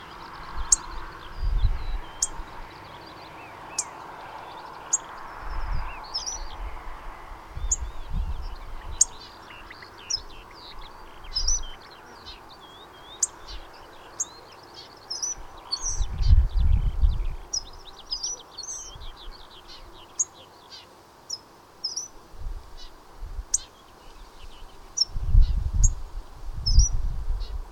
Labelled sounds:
Hawfinch (Coccothraustes coccothraustes)
- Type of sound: call, song
- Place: Jättendal, Nordanstig, Hälsingland, Gävleborgs län, Sweden
- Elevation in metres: 20
- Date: 2022-06-07 14:00